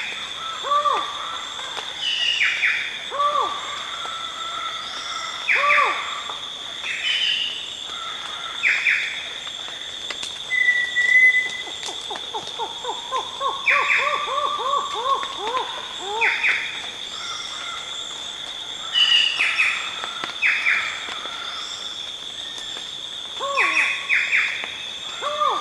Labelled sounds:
Collared Forest Falcon (Micrastur semitorquatus)
- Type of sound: call